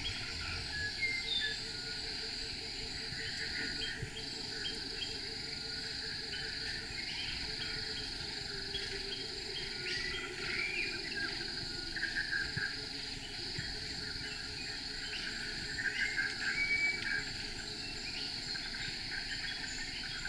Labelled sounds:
Tanzanian Illadopsis (Illadopsis distans)
- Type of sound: song